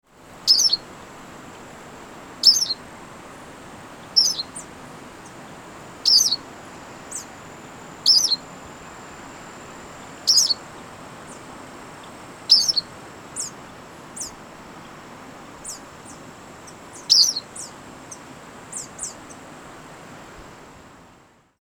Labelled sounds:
Tepui Wren (Troglodytes rufulus)
- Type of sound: song
- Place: cerro roraima base camp, Bolivar, Venezuela
- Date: 2010-11-22